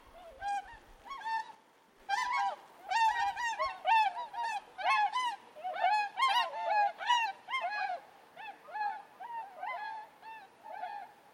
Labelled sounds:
Tundra Swan (Cygnus columbianus)
- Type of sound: flight call
- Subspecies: bewickii
- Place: Dzwonowo, Powiat stargardzki, Zachodniopomorskie, Poland
- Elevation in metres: 40
- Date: 2020-11-18 10:00